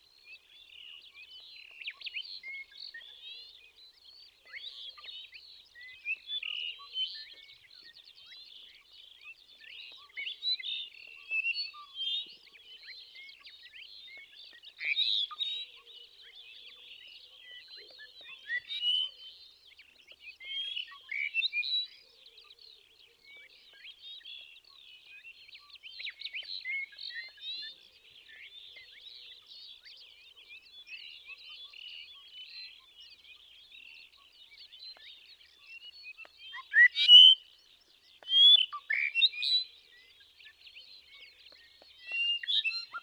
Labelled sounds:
Dupont's Lark (Chersophilus duponti)
- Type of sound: song